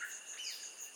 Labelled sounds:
Bristle-nosed Barbet (Gymnobucco peli)
- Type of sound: call
- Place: Abrafo forest, Ghana
- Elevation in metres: 120
- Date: 2023-01-01 07:00